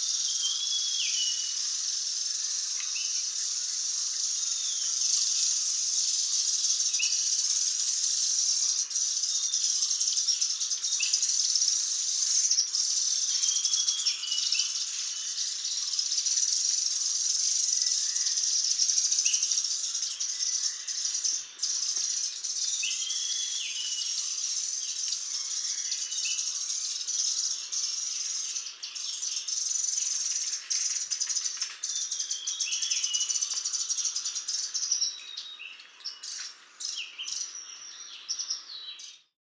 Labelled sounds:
Yellow-throated Fulvetta (Schoeniparus cinereus)
- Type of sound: call